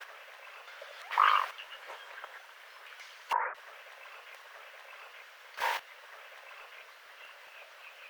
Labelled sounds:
Dalmatian Pelican (Pelecanus crispus)
- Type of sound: alarm call
- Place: Comuna Pardina, Județul Tulcea, Romania
- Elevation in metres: 0
- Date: 2014-06-27 13:00